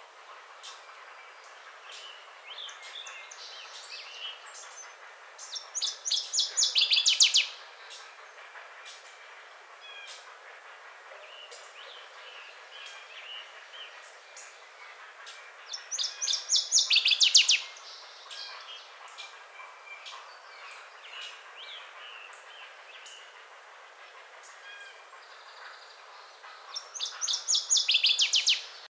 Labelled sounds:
Northern Waterthrush (Parkesia noveboracensis)
- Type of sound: song